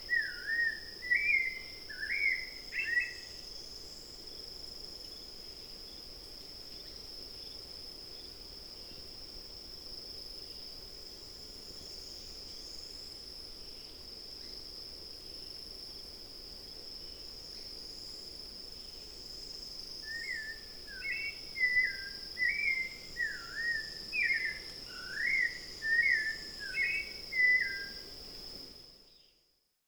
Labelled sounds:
White-necked Thrush (Turdus albicollis)
- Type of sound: song